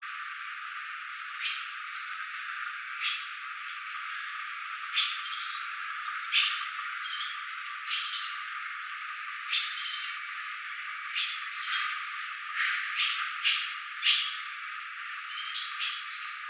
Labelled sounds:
Barn Swallow (Hirundo rustica)
- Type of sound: call, flight call
- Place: Chinaz, Chinaz District, Tashkent Province, Uzbekistan
- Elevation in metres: 260
- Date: 2014-05-12 14:00